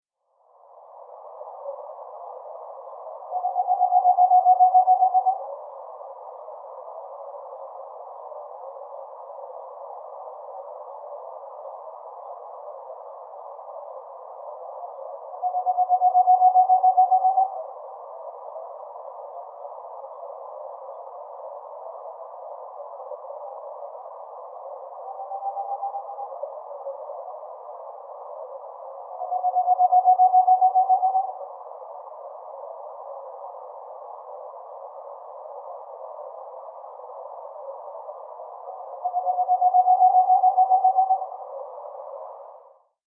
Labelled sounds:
Moustached Antpitta (Grallaria alleni)
- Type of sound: song
- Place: Santuario Otun-Quimbaya, Pereira, Tolima, Colombia
- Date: 2011-02-11 10:00